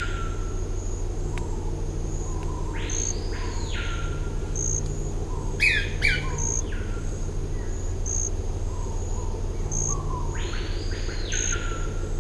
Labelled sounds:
Brownish Twistwing (Cnipodectes subbrunneus)